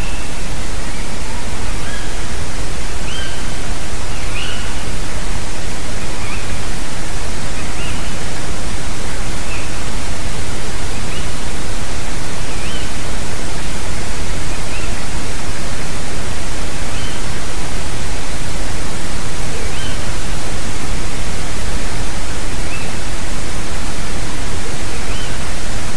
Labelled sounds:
Tawny Owl (Strix aluco)